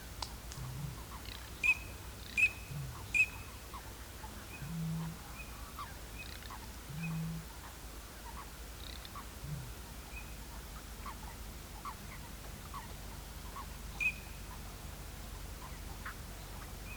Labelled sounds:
Eurasian Teal (Anas crecca)
- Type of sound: flight call